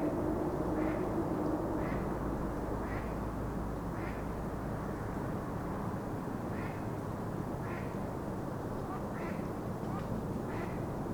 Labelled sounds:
Mallard (Anas platyrhynchos)
- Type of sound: autumn call